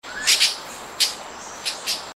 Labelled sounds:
Scarlet-rumped Tanager (Ramphocelus passerinii)
- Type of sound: call
- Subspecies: passerinii
- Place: La Tirimbina Lodge, Costa Rica
- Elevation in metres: 150
- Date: 2012-07-11